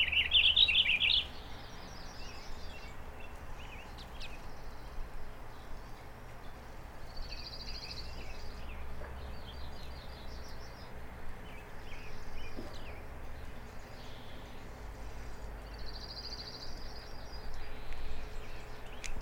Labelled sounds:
Common Yellowthroat (Geothlypis trichas)
- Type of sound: song